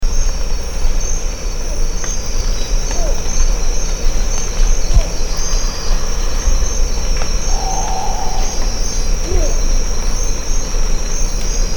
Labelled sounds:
Great Potoo (Nyctibius grandis)
- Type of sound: call
- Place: Alta Floresta, MT, Brazil
- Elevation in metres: 290
- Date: 2006-04-09 23:55
- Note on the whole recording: a single bird "growling" and "barking", hunting and flying between several perches